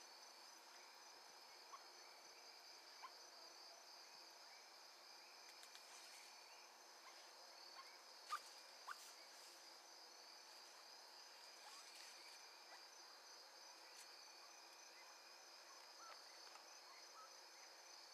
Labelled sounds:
Pauraque (Nyctidromus albicollis)
- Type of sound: call